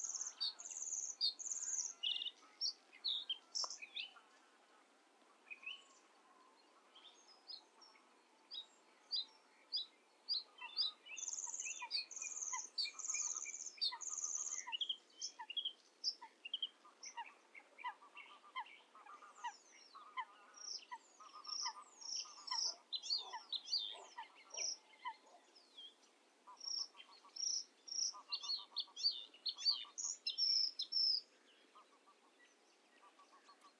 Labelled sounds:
Bluethroat (Luscinia svecica)
- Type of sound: song